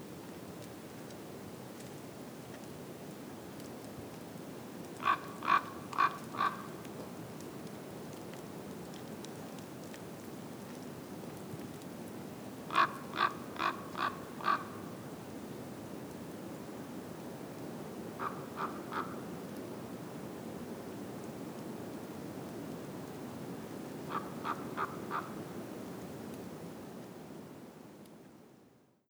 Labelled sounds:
Northern Raven (Corvus corax)
- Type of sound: call